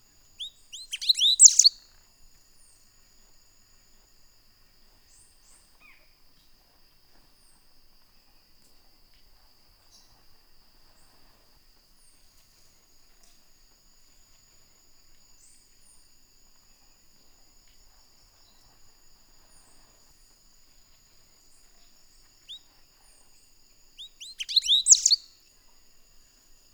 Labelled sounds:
Plumbeous Euphonia (Euphonia plumbea)
- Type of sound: song